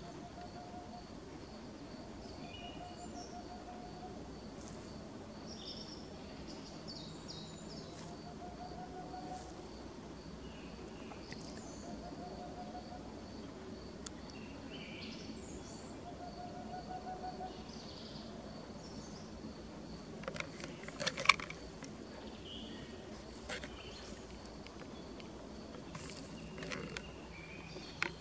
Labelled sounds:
Boreal Owl (Aegolius funereus)
- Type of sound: song